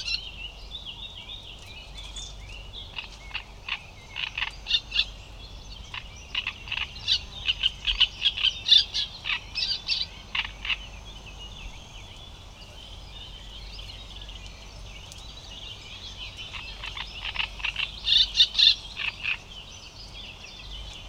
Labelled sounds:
Great Reed Warbler (Acrocephalus arundinaceus)
- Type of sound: song